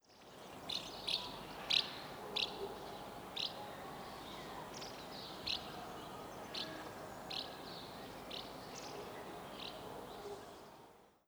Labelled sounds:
Common House Martin (Delichon urbicum)
- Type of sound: call
- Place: Villablino, León, Castilla y León, Spain
- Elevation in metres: 1000
- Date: 2023-04-09 08:30